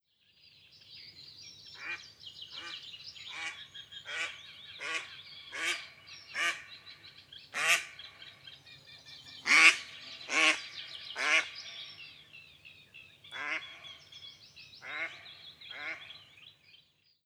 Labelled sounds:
Mallard (Anas platyrhynchos)
- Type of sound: flight call
- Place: Norum, Robertsfors Ö, Robertsfors Municipality, Västerbottens län, Sweden
- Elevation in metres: 0
- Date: 2022-06-26 06:00